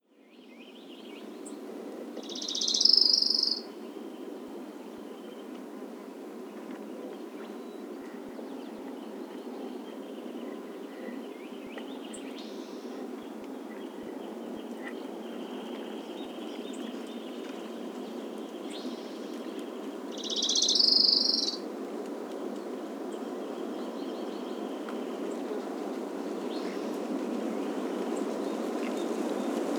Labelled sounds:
Orange-crowned Warbler (Leiothlypis celata)
- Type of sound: song
- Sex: male
- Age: adult
- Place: Coon Creek Trail, Montana de Oro State Park, California, United States
- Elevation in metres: 50
- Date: 2022-05-22 9:17
- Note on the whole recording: Bird seen but not ID'd by sight. (Sennheiser ME62 omni mic, 24 inch Roché parabola, Marantz PMD 661)